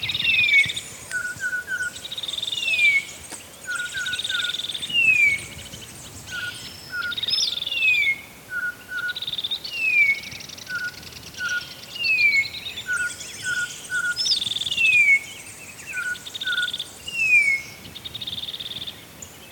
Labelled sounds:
Orange-backed Troupial (Icterus croconotus)
- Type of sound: call
- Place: Filadelfia, Boquerón, Paraguay
- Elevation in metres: 150
- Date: 2014-09-20 06:30